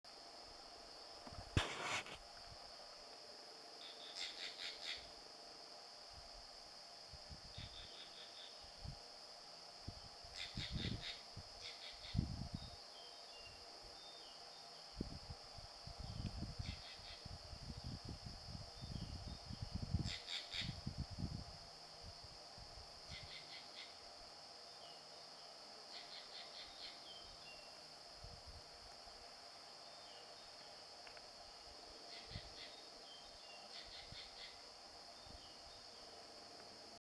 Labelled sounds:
Inca Jay (Cyanocorax yncas)
- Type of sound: song
- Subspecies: cyanodorsalis
- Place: Libano, Tolima, Colombia
- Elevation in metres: 1800
- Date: 2014-06-23 15:30